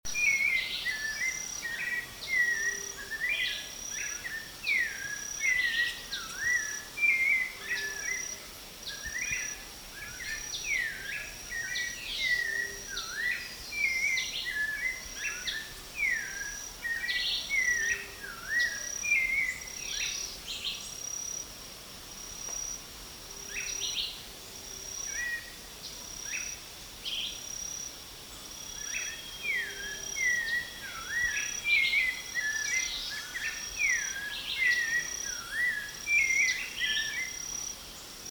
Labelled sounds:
White-necked Thrush (Turdus albicollis)
- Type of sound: song
- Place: Atibaia, São Paulo, Brazil
- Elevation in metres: 800
- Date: 2014-11-22 08:00